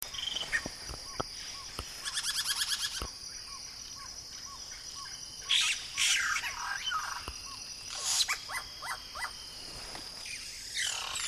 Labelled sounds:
Yellow-rumped Cacique (Cacicus cela)
- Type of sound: call
- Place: Explorer's Inn, Tambopata, Peru
- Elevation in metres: 100